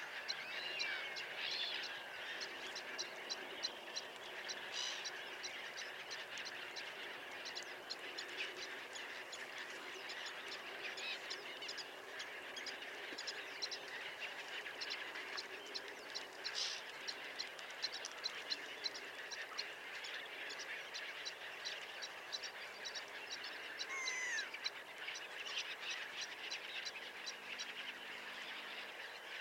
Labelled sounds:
Water Rail (Rallus aquaticus)
- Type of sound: call
- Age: juvenile
- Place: Oare, Kent, England, United Kingdom
- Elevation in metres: 0
- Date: 2015-08-07 08:00
- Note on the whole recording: 'Pic' calls from birds in saltmarsh